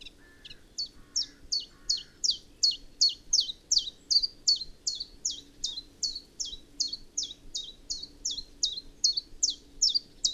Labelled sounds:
Common Chiffchaff (Phylloscopus collybita)
- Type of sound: song